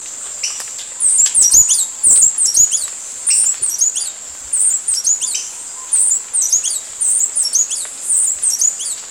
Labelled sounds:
Little Hermit (Phaethornis longuemareus)
- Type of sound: song
- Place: Caño Colorado, Monagas, Venezuela
- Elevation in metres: 0
- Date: 1994-03-05
- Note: ID certainty 100%. (Archiv. tape 8 side B track 1 seq. A)